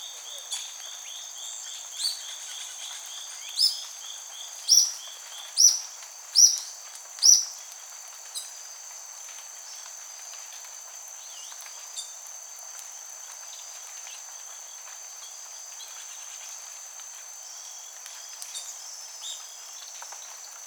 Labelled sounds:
Olive-faced Flatbill (Tolmomyias viridiceps)
- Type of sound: song
- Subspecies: viridiceps
- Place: Sani Lodge, Sucumbíos, Ecuador
- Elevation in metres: 240
- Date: 2019-06-15 09:00